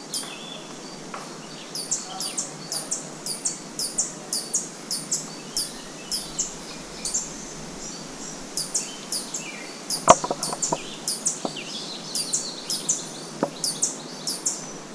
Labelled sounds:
Versicolored Emerald (Chrysuronia versicolor)
- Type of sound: song